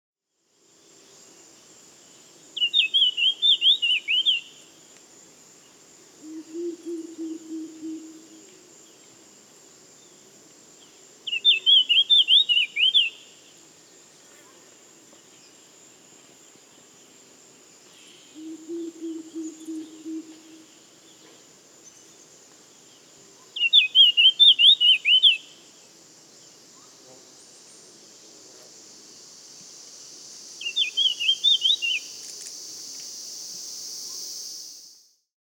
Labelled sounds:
Cream-throated White-eye (Zosterops atriceps)
- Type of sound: song
- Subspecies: fuscifrons
- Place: Weda, Central Halmahera, North Maluku, Indonesia
- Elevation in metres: 80
- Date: 2019-09-01 07:30